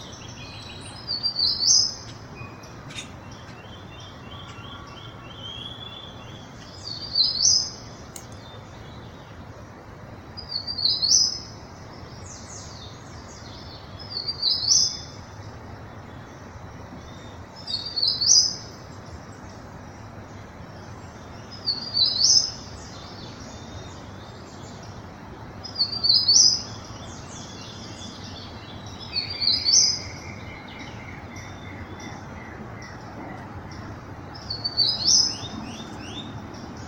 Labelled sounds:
Isthmian Wren (Cantorchilus elutus)
- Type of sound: song